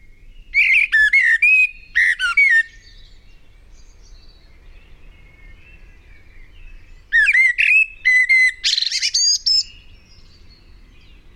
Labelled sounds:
Common Blackbird (Turdus merula)
- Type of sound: song